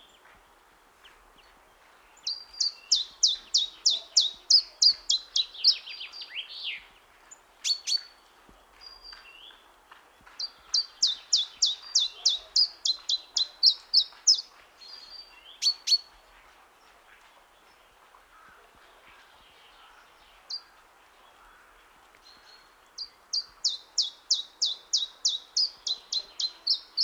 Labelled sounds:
Common Chiffchaff (Phylloscopus collybita)
- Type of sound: song